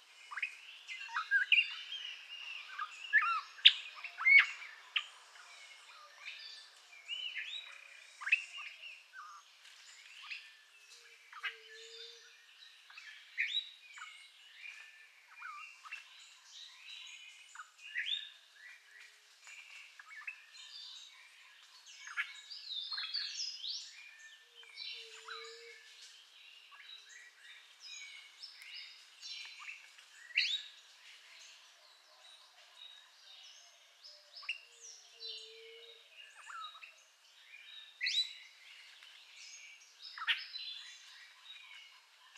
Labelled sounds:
Blue Mockingbird (Melanotis caerulescens)
- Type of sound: song